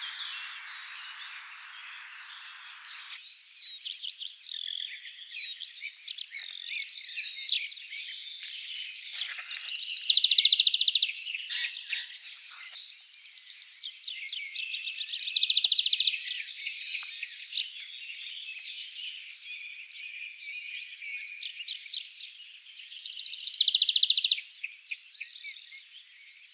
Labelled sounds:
Tree Pipit (Anthus trivialis)
- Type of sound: song